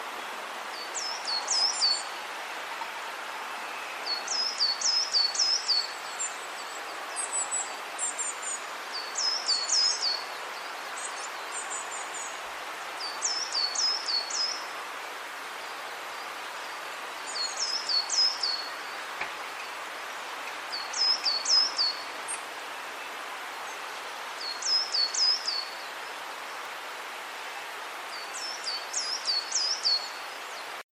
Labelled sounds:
Coal Tit (Periparus ater)
- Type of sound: call, song
- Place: Ceillac, Hautes-Alpes, Provence-Alpes-Côte d'Azur, France
- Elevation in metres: 1900
- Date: 2020-08-02 10:30